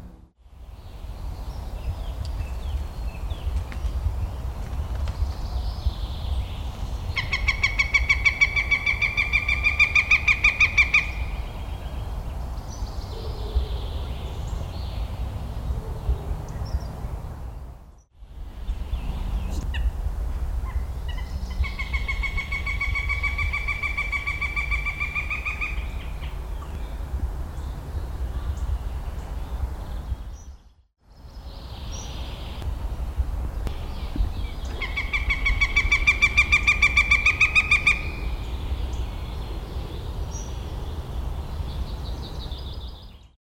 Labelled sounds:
Northern Goshawk (Accipiter gentilis)
- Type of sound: calls